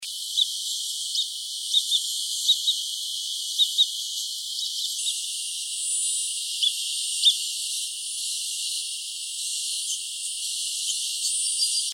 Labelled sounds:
Blue Swallow (Hirundo atrocaerulea)
- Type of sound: call
- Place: Chelinda Camp, Nyika National Park, Malawi
- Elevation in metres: 2300
- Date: 2017-12-01 11:00
- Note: The bird recorder while circling above the dam in front of the park reception